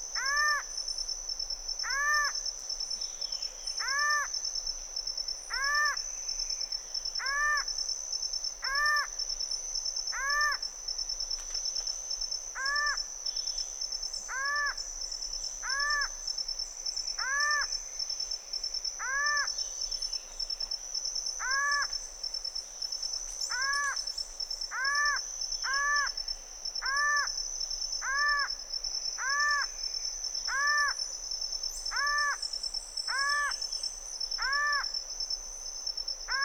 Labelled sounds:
Variable Antshrike (Thamnophilus caerulescens)
- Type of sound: call